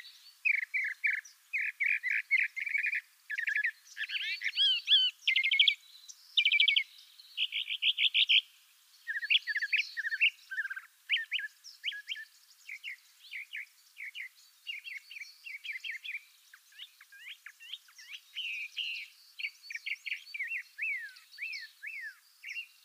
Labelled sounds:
Northern Mockingbird (Mimus polyglottos)
- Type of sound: song